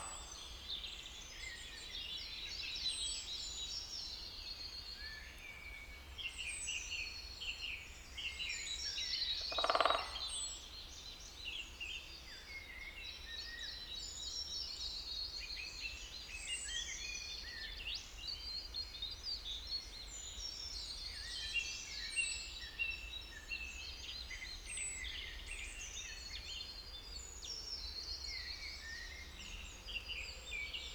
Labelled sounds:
Great Spotted Woodpecker (Dendrocopos major)
- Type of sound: song